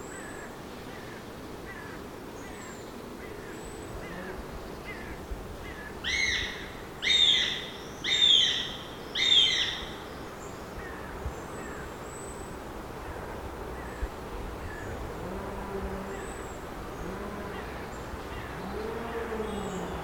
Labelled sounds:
Northern Goshawk (Accipiter gentilis)